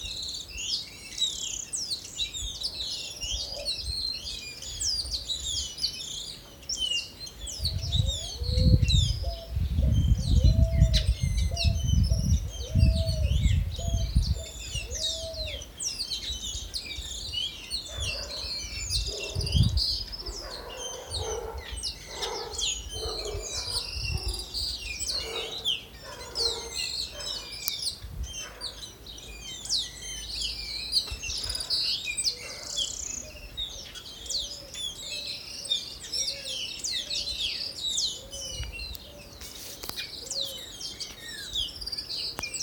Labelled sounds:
Greyish Baywing (Agelaioides badius)
- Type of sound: song